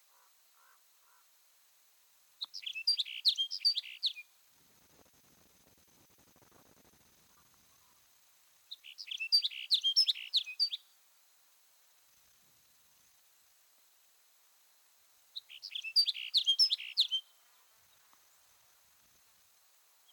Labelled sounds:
Bell's Sparrow (Artemisiospiza belli)
- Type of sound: song